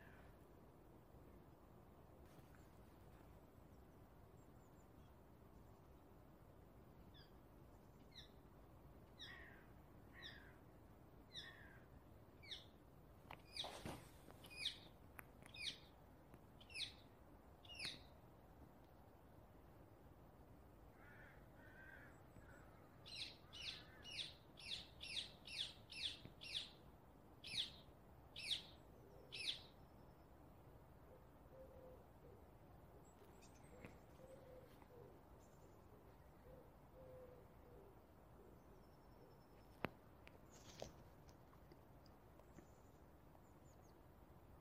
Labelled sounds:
Rose-ringed Parakeet (Psittacula krameri)
- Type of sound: call